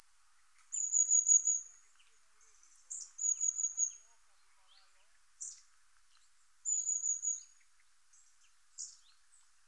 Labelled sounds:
Long-tailed Tit (Aegithalos caudatus)
- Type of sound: call
- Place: Miszkowice (near Bukówka), Kamienna Góra County, Lower Silesian Voivodeship, Poland
- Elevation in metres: 550
- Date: 2020-10-09 16:10